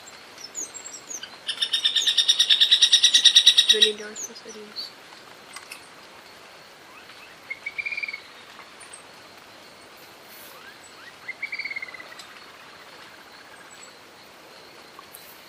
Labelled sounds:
Little Woodpecker (Veniliornis passerinus)
- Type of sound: song
- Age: adult
- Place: Chapadão do Céu, Chapadão do Céu, Goiás, Brazil
- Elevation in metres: 850
- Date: 2019-11-15 16:07